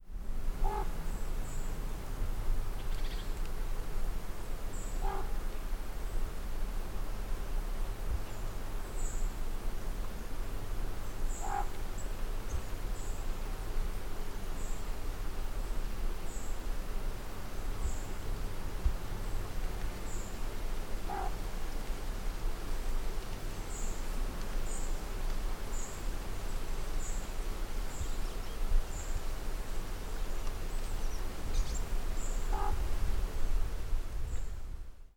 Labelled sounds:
Northern Raven (Corvus corax)
- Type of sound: flight call
- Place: Naturpark Stromberg-Heuchelberg, Baden-Württemberg, Germany
- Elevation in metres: 380
- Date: 2016-08-09 13:30